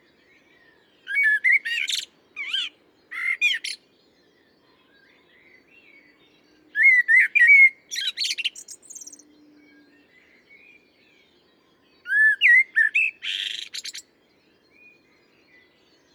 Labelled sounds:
Common Blackbird (Turdus merula)
- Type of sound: song